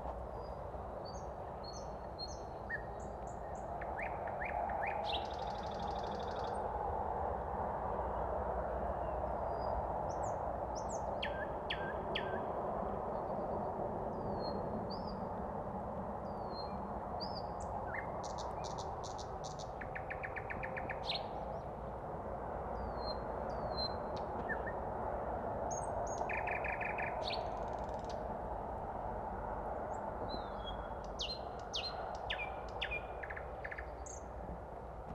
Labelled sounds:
Thrush Nightingale (Luscinia luscinia)
- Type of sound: song
- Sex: male
- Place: Mykolaiv, Mykolaivs'kyi district, Lviv Oblast, Ukraine
- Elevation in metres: 280
- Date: 2023-04-28 05:00